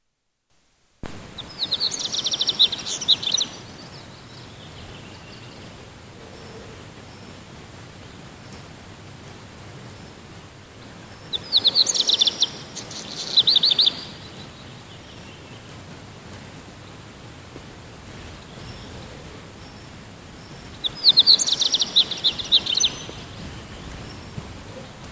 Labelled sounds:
Common Redstart (Phoenicurus phoenicurus)
- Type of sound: song
- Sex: male
- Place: Tidaholm, Tidaholm Municipality, Västra Götalands län, Sweden
- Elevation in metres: 150
- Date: 2020-05-31 07:00
- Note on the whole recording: Black redstart x common redstart. Same as this: XC564350